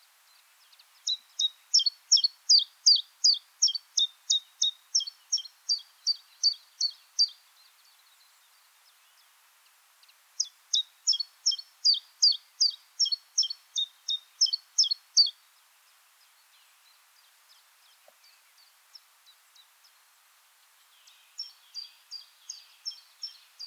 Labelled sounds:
Common Chiffchaff (Phylloscopus collybita)
- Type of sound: song
- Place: Stary Sącz ul. Jana Pawła II Wiadukt (near Nowy Sącz), nowosądecki, Małopolskie, Poland
- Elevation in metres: 300
- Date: 2021-04-10 09:00